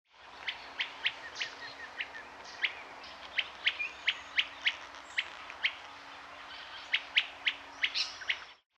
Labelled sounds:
Brown-crested Flycatcher (Myiarchus tyrannulus)
- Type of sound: call
- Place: Ecoparque Los Besotes, Valledupar, Cesar, Colombia
- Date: 2021-11-13 07:00